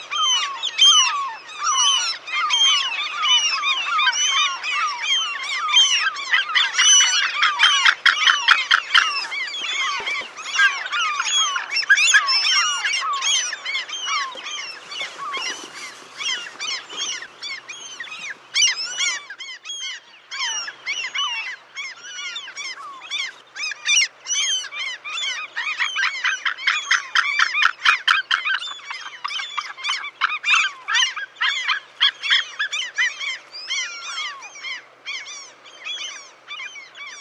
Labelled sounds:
White-tailed Eagle (Haliaeetus albicilla)
- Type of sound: call
- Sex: female, male
- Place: Sandvika, Tromsø, Troms, Norway
- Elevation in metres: 0
- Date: 2015-06-06 16:30
- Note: 2 birds on a rock at sea 0:06 attacked by gulls